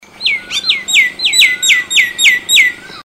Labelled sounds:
Common Myna (Acridotheres tristis)
- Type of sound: call
- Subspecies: tristis
- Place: Kaeng Krachan National Park Head Quarters, Phetchaburi, Thailand
- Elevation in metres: 100
- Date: 2012-01-26
- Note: A pair next to the lake